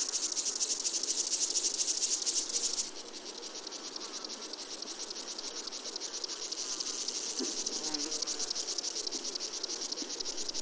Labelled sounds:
Chorthippus apricarius
- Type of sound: calling song